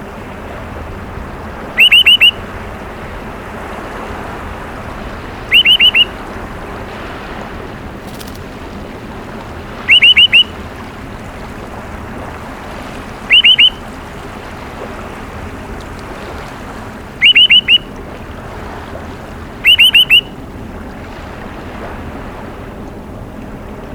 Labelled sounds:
Terek Sandpiper (Xenus cinereus)
- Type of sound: call